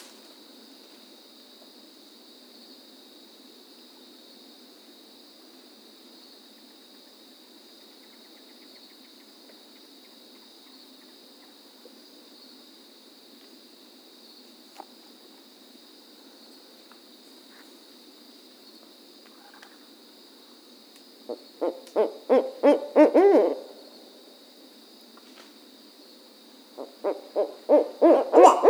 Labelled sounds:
Barred Owl (Strix varia)